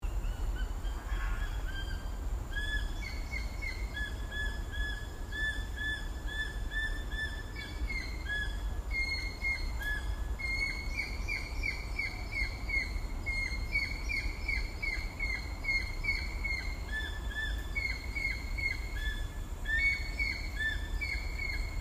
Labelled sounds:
Changeable Hawk-Eagle (Nisaetus cirrhatus)
- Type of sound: song
- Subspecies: limnaeetus
- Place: Singapore Botanic Gardens, Singapore
- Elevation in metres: 30
- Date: 2016-12-14 18:00
- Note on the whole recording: long series of differing calls from a bird perched about 60 feet up above rainforest boardwalk. called for around 5 minutes continuously. recording identified by Lim Kim Chuah who believes it is probably a juvenile